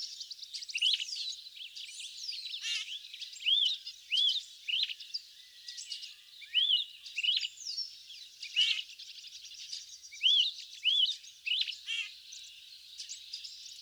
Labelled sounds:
Pileated Flycatcher (Xenotriccus mexicanus)
- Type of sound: dawn song